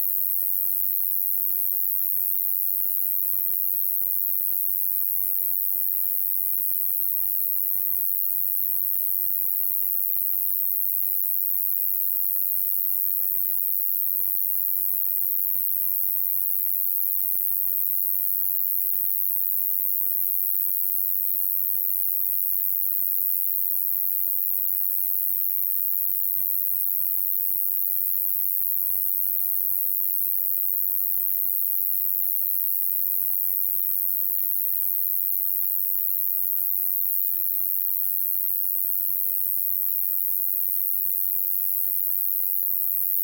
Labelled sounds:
Large Conehead (Ruspolia nitidula)
- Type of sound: calling song